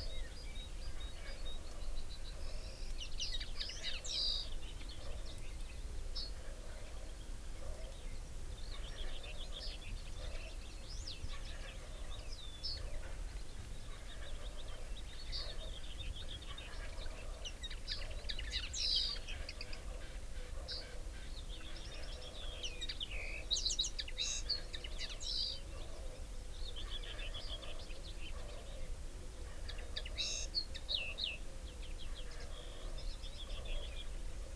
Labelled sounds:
Common Linnet (Linaria cannabina)
- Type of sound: song